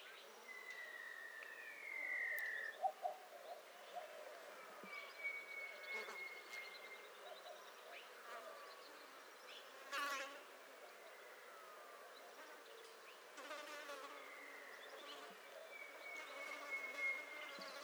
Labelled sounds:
Montezuma Quail (Cyrtonyx montezumae)